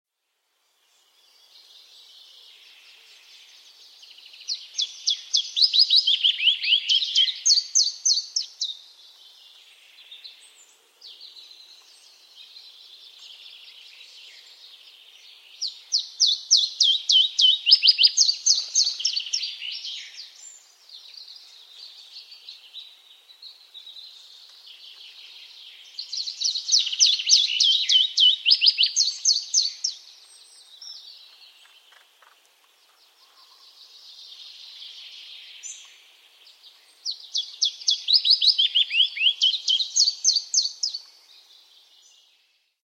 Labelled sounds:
Common Chiffchaff (Phylloscopus collybita)
- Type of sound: song
- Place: Rymättylä, Naantali, Finland
- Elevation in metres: 30
- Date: 2009-05-22